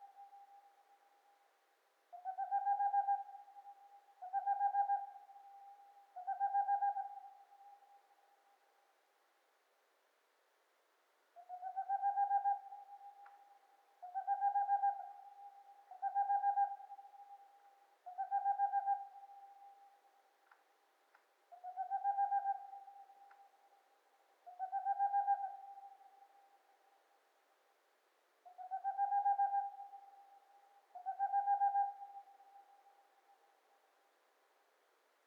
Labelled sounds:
Boreal Owl (Aegolius funereus)
- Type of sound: song